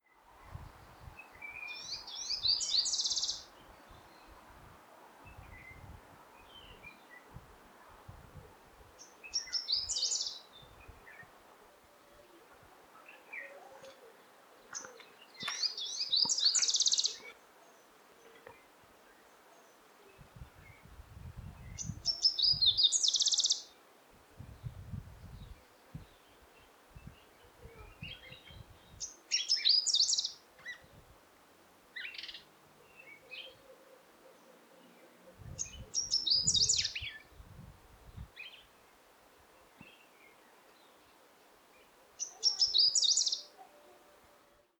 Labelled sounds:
White-bellied Sunbird (Cinnyris talatala)
- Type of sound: call
- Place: Bloemfontein, Motheo, Free State, South Africa
- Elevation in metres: 1300
- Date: 2018-10-15 14:00
- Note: White-bellied Sunbird calling in garden in Bayswater, Bloemfontein, South Africa. Background Red-eyed Bulbul, Cape Sparrow, Red-eyed Dove, Orange River White-eye and Voices. Amplification Peak -3.0dB, Noise Reduction 12dB, High Pass Filter 30hz 12dB